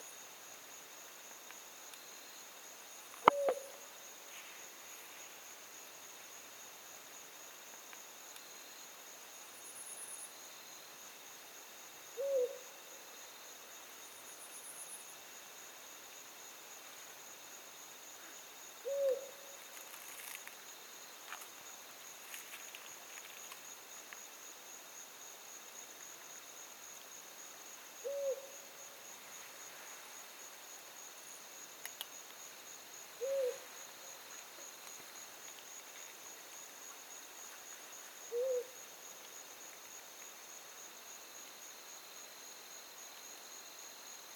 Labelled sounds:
Mottled Wood Owl (Strix ocellata)
- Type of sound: call
- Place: Thane (near Tanasa), Konkan Division, Maharashtra, India
- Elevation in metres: 120
- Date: 2023-02-07 19:00